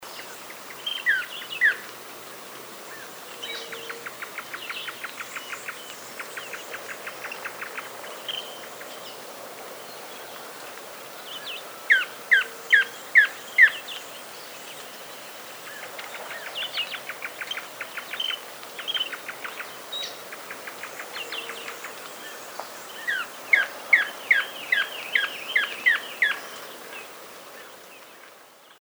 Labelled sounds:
Serra Antwren (Formicivora serrana)
- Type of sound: call, song
- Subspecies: littoralis
- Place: Massambaba Ecological Reserve, Brazil
- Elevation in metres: 10
- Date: 1998-10-31 06:50
- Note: Bushy coastal vegetation with some trees on sand dunes. Calls probably by a female. This is Call A in our DVD-ROM 'Birds of Brazil'